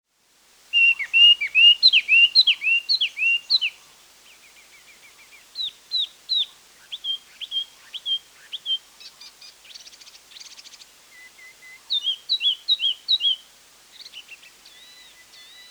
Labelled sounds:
Spot-throated Babbler (Pellorneum albiventre)
- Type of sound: song
- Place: Mount Lang Bian, Vietnam
- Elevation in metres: 2000